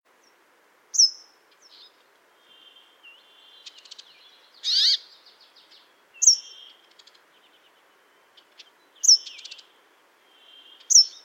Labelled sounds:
Brambling (Fringilla montifringilla)
- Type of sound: alarm call, song
- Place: Lierne, Trøndelag, Norway
- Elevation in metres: 440
- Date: 2020-06-09 12:25